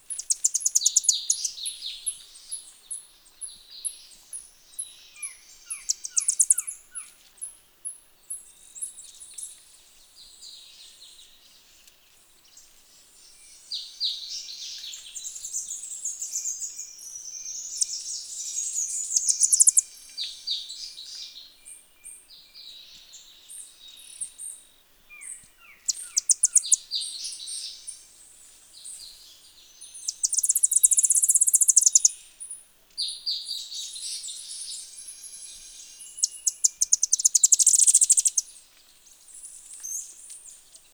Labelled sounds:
Rufous-throated Tanager (Ixothraupis rufigula)
- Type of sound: call